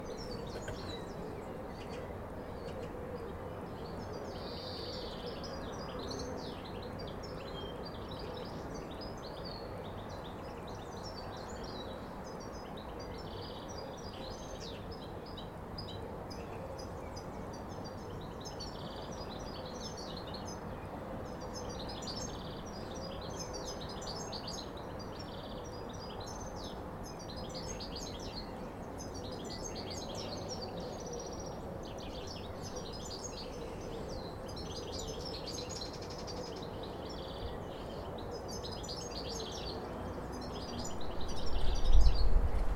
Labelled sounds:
European Goldfinch (Carduelis carduelis)
- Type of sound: song
- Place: Tarragonès (near Cambrils), Tarragona, Catalunya, Spain
- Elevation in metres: 30
- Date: 2020-07-06 07:00